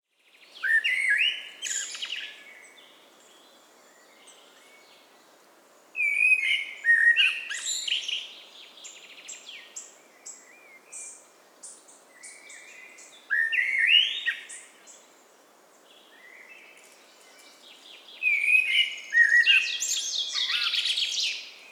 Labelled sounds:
Common Blackbird (Turdus merula)
- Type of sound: song
- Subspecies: aterrimus
- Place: Makarud, Mazandaran Province, Iran
- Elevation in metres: 1400
- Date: 2022-04-19 18:25